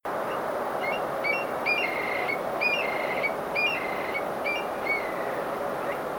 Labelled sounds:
Eurasian Stone-curlew (Burhinus oedicnemus)
- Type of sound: song
- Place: Saint-Rambert-d'Albon, Drôme, Auvergne-Rhône-Alpes, France
- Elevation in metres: 160
- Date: 2020-03-23 05:00